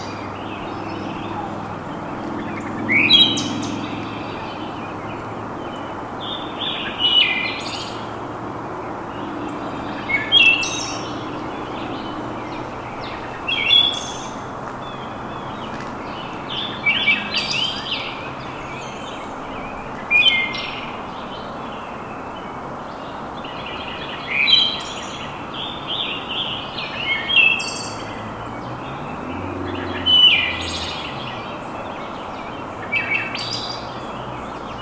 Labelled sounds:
Wood Thrush (Hylocichla mustelina)
- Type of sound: song